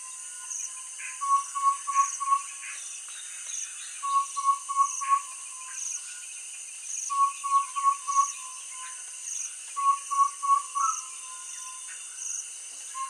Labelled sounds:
White-spotted Flufftail (Sarothrura pulchra)
- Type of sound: song